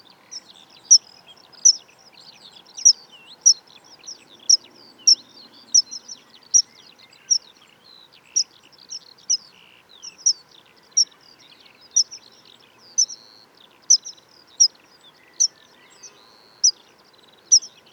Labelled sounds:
Meadow Pipit (Anthus pratensis)
- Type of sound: alarm call